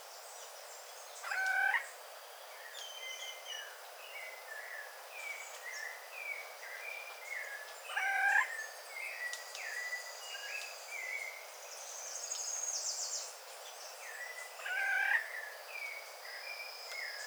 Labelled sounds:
Ruddy Foliage-gleaner (Clibanornis rubiginosus)
- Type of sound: song
- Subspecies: nigricauda
- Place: Mindo (near San Carlos), Cantón San Miguel de Los Bancos, Pichincha, Ecuador
- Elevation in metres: 1200
- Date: 2023-01-11 11:00